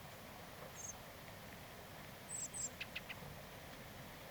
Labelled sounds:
Common Blackbird (Turdus merula)
- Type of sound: nocturnal flight call
- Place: Marki, powiat wołomiński, mazowieckie, Poland
- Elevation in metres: 80
- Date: 2021-10-18 23:00